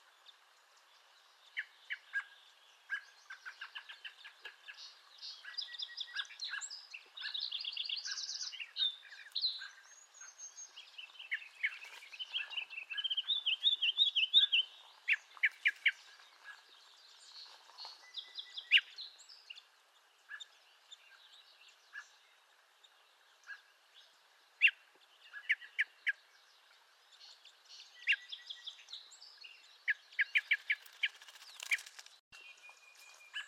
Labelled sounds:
American Robin (Turdus migratorius)